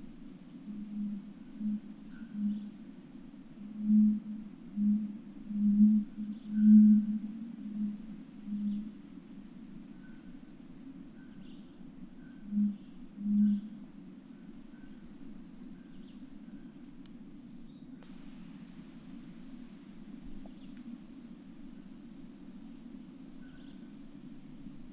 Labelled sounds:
Red-ruffed Fruitcrow (Pyroderus scutatus)
- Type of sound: song